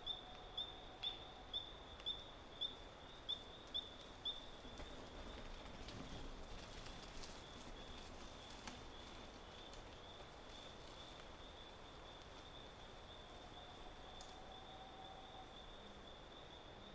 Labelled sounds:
Moustached Antpitta (Grallaria alleni)
- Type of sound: song